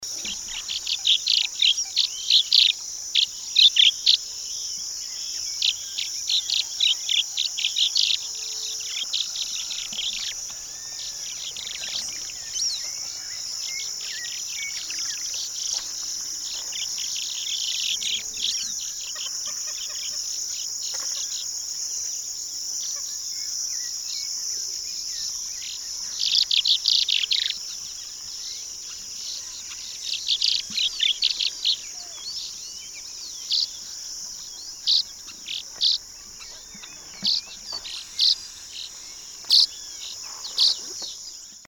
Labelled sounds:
White-rumped Swallow (Tachycineta leucorrhoa)
- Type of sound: song
- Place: Reserva Ecológica de Guapiaçu, RJ, Brazil
- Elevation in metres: 30
- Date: 2006-11-02 16:46
- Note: Several birds flying over wetland